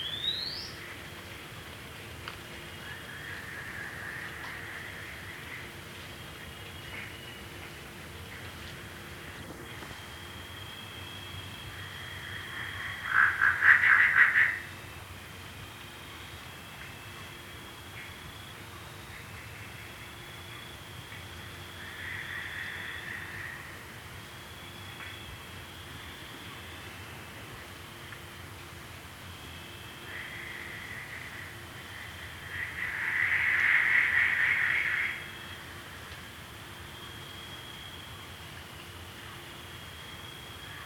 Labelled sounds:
Sickle-winged Guan (Chamaepetes goudotii)
- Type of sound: call